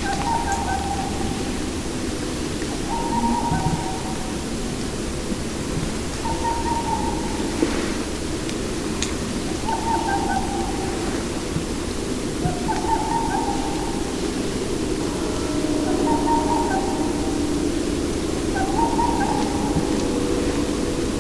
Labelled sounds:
Boreal Owl (Aegolius funereus)
- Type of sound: song